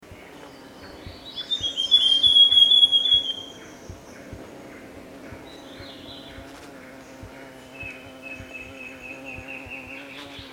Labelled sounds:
Amazonian Grosbeak (Cyanoloxia rothschildii)
- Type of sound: song
- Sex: male
- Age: adult
- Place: Parauapebas, Para, Brazil
- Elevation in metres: 440
- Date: 2020-03-11 06:30